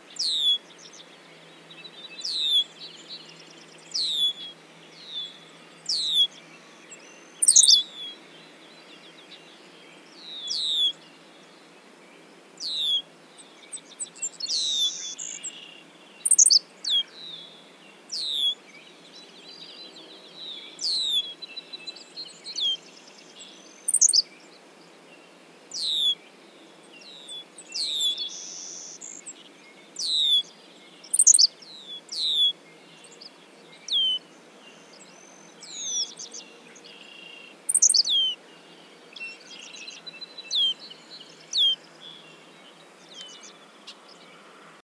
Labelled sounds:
Henslow's Sparrow (Centronyx henslowii)
- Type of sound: song